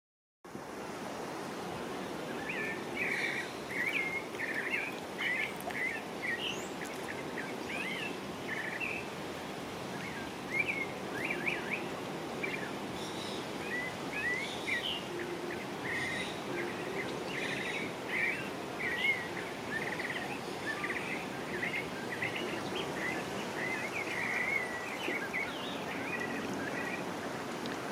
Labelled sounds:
Rufous-backed Thrush (Turdus rufopalliatus)
- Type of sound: song
- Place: Yelapa, Cabo Corrientes, Jalisco, Mexico
- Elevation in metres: 20
- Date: 2021-04-29 19:30
- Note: ocean waves in background